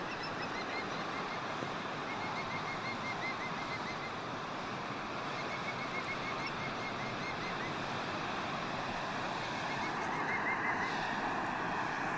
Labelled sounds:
Eurasian Whimbrel (Numenius phaeopus)
- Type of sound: flight call
- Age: adult
- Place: Litoral de Moledo, Caminha, Viana do Castelo, Portugal
- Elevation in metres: 10
- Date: 2022-11-26 12:06